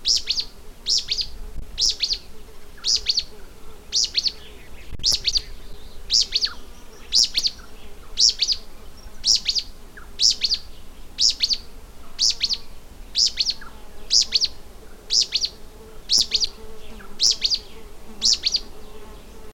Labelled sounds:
Pale-breasted Spinetail (Synallaxis albescens)
- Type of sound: song